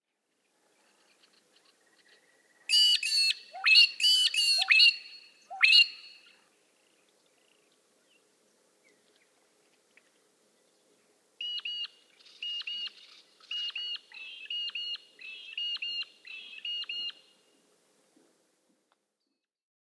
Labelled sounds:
Magpie-lark (Grallina cyanoleuca)
- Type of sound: song
- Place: Bowra Station, near Cunnamulla, Queensland, Australia
- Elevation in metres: 200
- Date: 2018-08-20 08:00